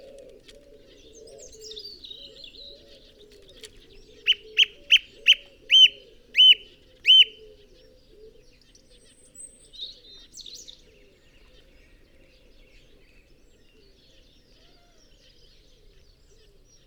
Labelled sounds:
Song Thrush (Turdus philomelos)
- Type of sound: song